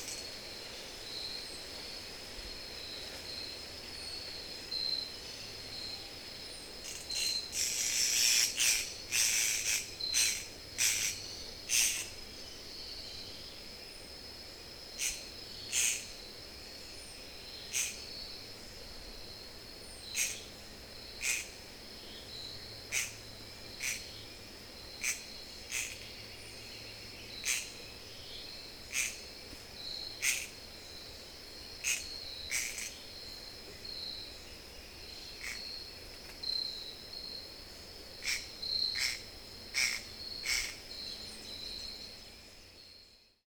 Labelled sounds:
Thrush-like Wren (Campylorhynchus turdinus)